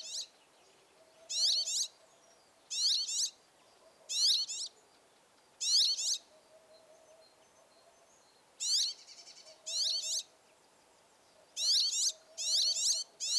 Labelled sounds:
Rock Sparrow (Petronia petronia)